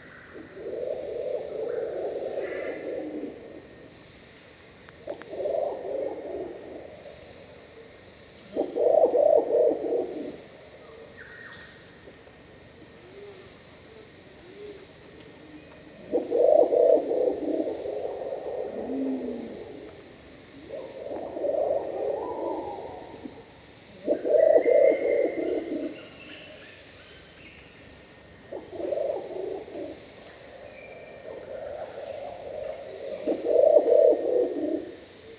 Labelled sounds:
Green Imperial Pigeon (Ducula aenea)
- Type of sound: call